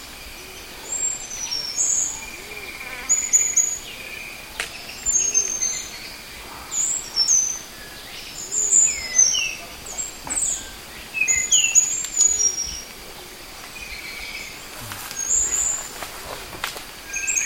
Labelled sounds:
Damar Flycatcher (Ficedula henrici)
- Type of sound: song